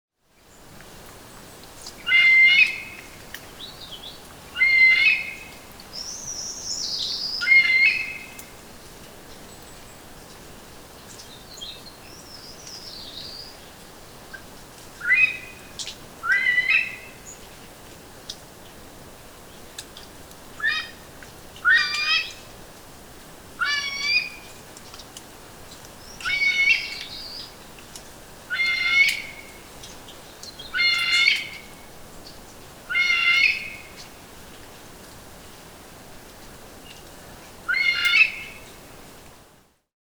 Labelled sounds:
Himalayan Monal (Lophophorus impejanus)
- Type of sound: call
- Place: Sau Kharak, Uttarakhand, India
- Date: 2019-07-10 10:01